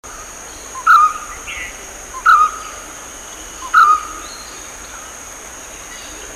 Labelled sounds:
Yellow-fronted Barbet (Psilopogon flavifrons)
- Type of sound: song
- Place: Kudawa area, Sri Lanka
- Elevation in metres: 200
- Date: 2007-03-05 10:30
- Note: One high up in tree between Blue Magpie Lodge and Kudawa